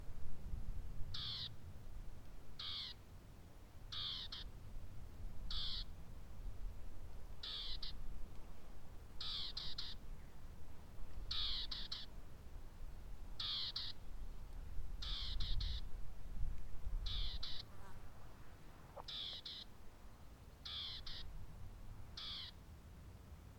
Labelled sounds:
Dartford Warbler (Curruca undata)
- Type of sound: alarm call, call
- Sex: male
- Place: Boumort RNC - Cingles de Pessonada, Lleida, Catalonia, Spain
- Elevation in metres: 1300
- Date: 2022-06-23 08:45